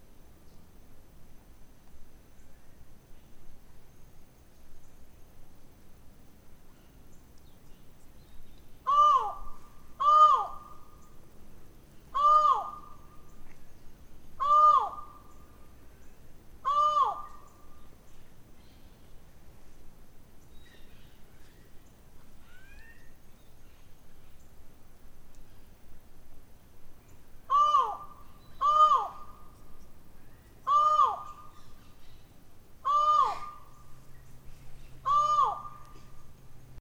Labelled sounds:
Collared Forest Falcon (Micrastur semitorquatus)
- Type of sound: call